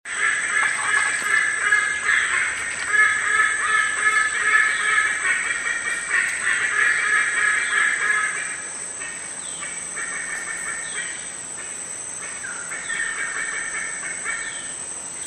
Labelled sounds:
White-bellied Sea Eagle (Haliaeetus leucogaster)
- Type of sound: call
- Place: KSNP; Kuala Selangor, Selangor, Malaysia
- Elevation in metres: 10
- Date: 2016-01-03 08:00